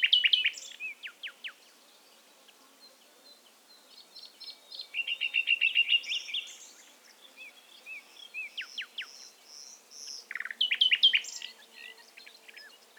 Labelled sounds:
Common Nightingale (Luscinia megarhynchos)
- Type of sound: song